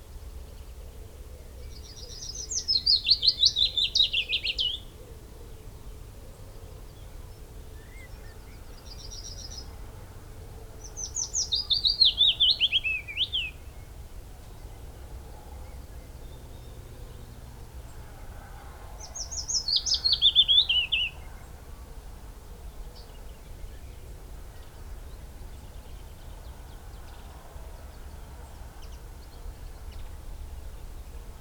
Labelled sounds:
Willow Warbler (Phylloscopus trochilus)
- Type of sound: song